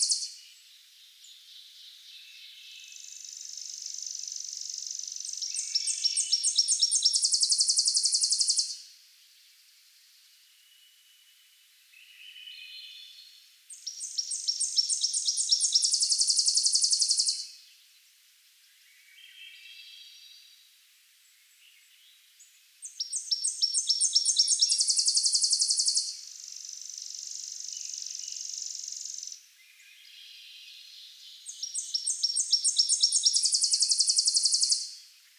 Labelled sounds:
Tennessee Warbler (Leiothlypis peregrina)
- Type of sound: song